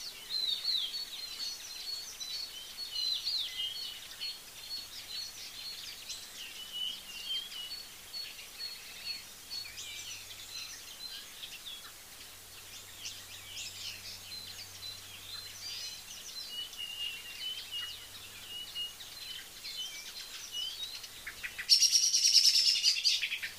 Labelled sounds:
Common Linnet (Linaria cannabina)